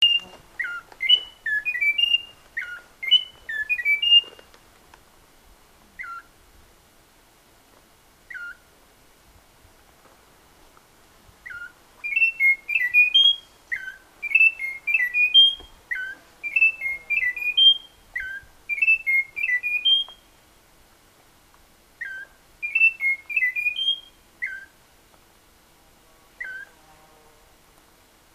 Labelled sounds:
Munchique Wood Wren (Henicorhina negreti)
- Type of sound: song
- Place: El 18, Valle del Cauca, Colombia
- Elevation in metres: 1900
- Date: 2010-02-02 09:00